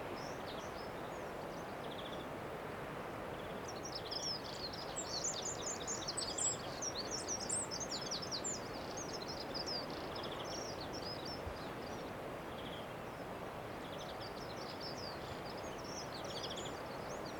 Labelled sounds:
Eurasian Wren (Troglodytes troglodytes)
- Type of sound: song